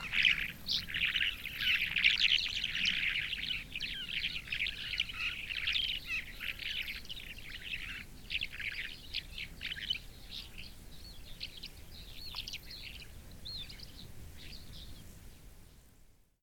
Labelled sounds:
Calandra Lark (Melanocorypha calandra)
- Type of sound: call, flight call
- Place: Arrondissement d'Arles (near Saint-Martin-de-Crau), Bouches-du-Rhône, Provence-Alpes-Côte d'Azur, France
- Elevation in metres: 20
- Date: 2021-08-03 13:00
- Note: Calls from small groups of birds during short flights